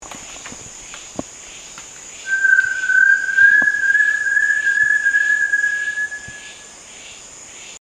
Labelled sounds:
Variegated Tinamou (Crypturellus variegatus)
- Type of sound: song
- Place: Cristalino Jungle Lodge, Alta Floresta, Mato Grosso, Brazil
- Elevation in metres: 260
- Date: 2018-08-11 16:30
- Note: Missing the typical introductory whistle (the bird sang it, I just didn't start recording until after). Approx. 50-100ft away in terra firme